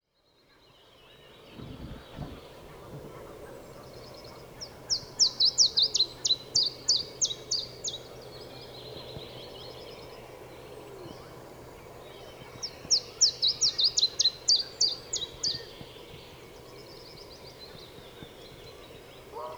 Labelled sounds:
Common Chiffchaff (Phylloscopus collybita)
- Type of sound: song
- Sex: male
- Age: adult
- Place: Sandemar, Sweden
- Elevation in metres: 10
- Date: 2023-05-06 06:30
- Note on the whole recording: Mixed singer, strophes with Willow Warbler song mixed with more typical song